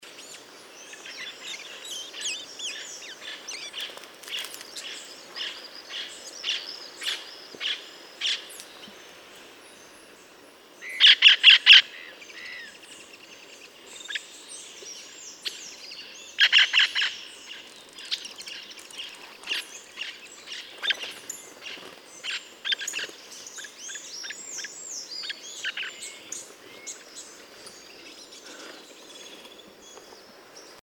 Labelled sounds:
Scaly-headed Parrot (Pionus maximiliani)
- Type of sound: flight call
- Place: Parque do Zizo, Sao Paulo state, Brazil
- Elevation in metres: 700
- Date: 2006-11-08 13:32
- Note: Humid forest - 2 birds